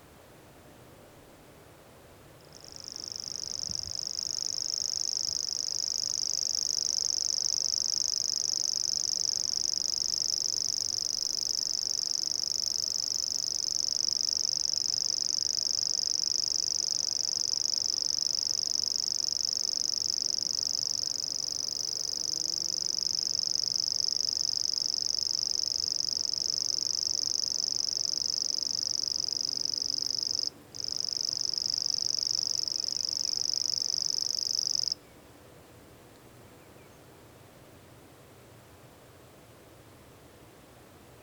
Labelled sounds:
Common Grasshopper Warbler (Locustella naevia)
- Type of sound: song